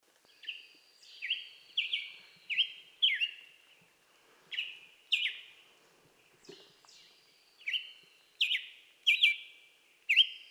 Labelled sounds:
Hepatic Tanager (Piranga hepatica)
- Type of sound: song
- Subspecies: hepatica
- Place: Rancho Santa Barbara, Sonora, Mexico
- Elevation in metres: 1200
- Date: 2018-05-13 05:11
- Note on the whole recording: song at dawn from high in pines; not seen